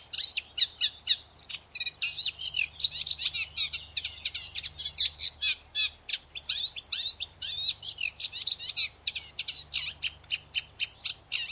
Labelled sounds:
Eurasian Reed Warbler (Acrocephalus scirpaceus)
- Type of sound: song